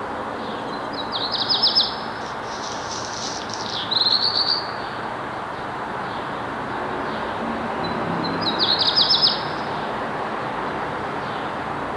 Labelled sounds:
Black Redstart (Phoenicurus ochruros)
- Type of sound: song